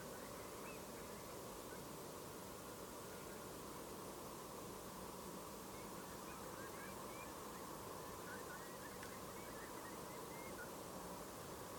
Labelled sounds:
Eurasian Whimbrel (Numenius phaeopus)